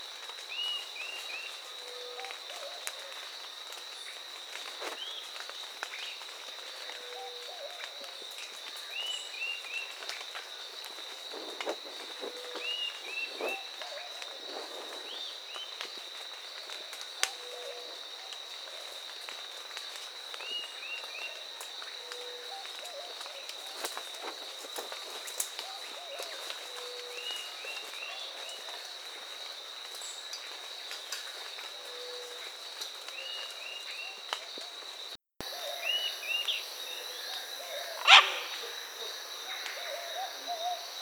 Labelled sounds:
Yungas Tyrannulet (Phyllomyias weedeni)
- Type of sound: song
- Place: Serranía Sadiri, Madidi NP, La Paz, Bolivia
- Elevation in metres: 800
- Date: 2017-11-07 07:30
- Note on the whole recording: Three cuts, not necessarily of the same bird. Are the elaenia-like calls of weedeni or of an elaenia sp? Not identifable by eye; canopy. Highpass 350 Hz